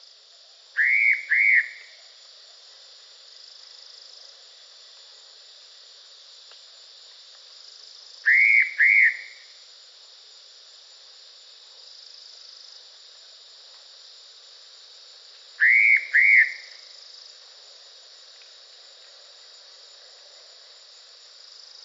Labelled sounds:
Hooded Pitta (Pitta sordida)
- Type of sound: song
- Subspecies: rosenbergii
- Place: Oridek, Kabupaten Biak Numfor, Papua, Indonesia
- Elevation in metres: 70
- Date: 2017-09-25 16:30